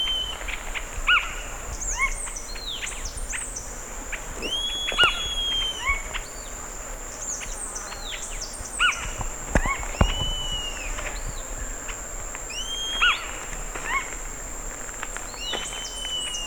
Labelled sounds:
Plain-crowned Spinetail (Synallaxis gujanensis)
- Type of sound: song
- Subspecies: gujanensis
- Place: Rio Grande, Sierra de Imataca, Bolivar, Venezuela
- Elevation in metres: 320
- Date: 1994-07-15